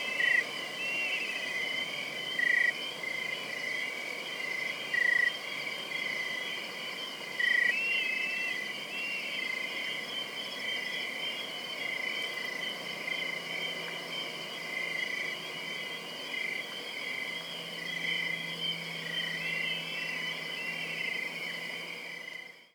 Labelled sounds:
Montane Nightjar (Caprimulgus poliocephalus)
- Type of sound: song